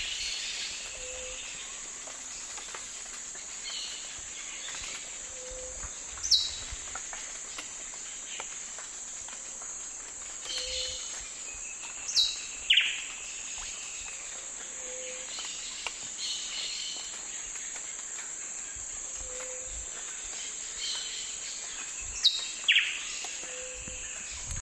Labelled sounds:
Buff-breasted Wren (Cantorchilus leucotis)
- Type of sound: song